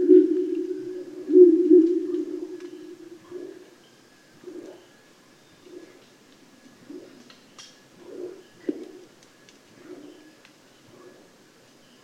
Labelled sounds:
Vermiculated Fishing Owl (Scotopelia bouvieri)
- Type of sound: song